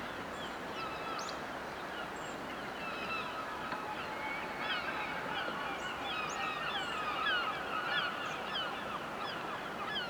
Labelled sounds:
European Herring Gull (Larus argentatus)
- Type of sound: nocturnal flight call